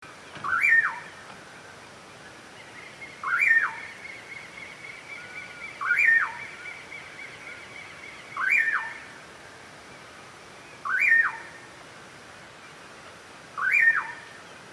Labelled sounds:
Pauraque (Nyctidromus albicollis)
- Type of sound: call
- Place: Araranguá, Araranguá, Santa Catarina, Brazil
- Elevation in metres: 10
- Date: 2011-09-03 05:00